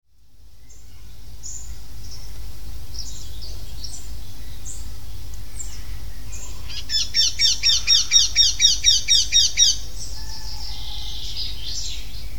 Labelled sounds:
Eurasian Wryneck (Jynx torquilla)
- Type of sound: song
- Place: Pikkala, Siuntio, Uusimaa, Finland
- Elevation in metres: 10
- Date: 2014-05-24 18:08